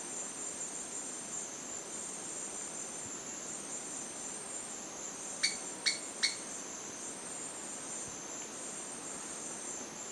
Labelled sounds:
Helmeted Pygmy Tyrant (Lophotriccus galeatus)
- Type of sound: song